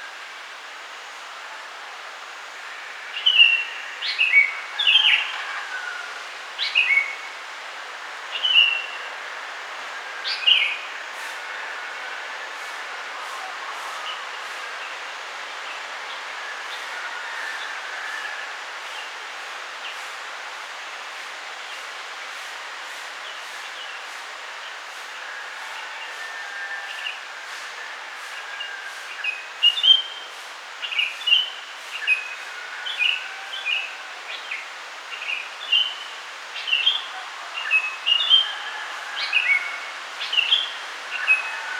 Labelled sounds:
Sooty-headed Bulbul (Pycnonotus aurigaster)
- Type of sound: song